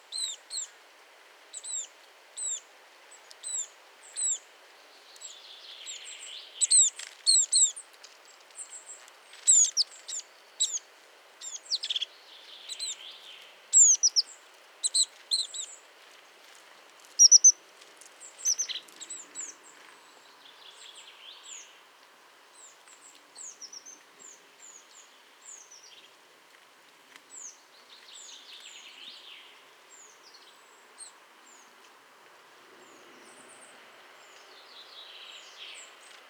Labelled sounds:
European Crested Tit (Lophophanes cristatus)
- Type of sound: call
- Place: Prémanon, Jura, Bourgogne Franche-Comté, France
- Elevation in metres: 1200
- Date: 2018-06-27 06:30